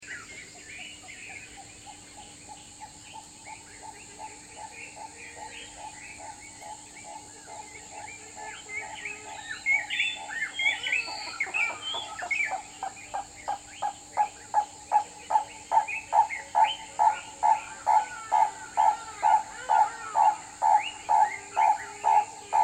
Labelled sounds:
Purple-crested Turaco (Gallirex porphyreolophus)
- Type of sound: call
- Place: Chiredzi, Masvingo Province, Zimbabwe
- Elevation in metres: 300
- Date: 2019-12-07 04:30